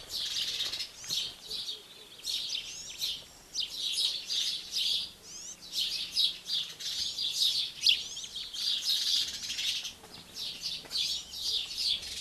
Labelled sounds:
House Sparrow (Passer domesticus)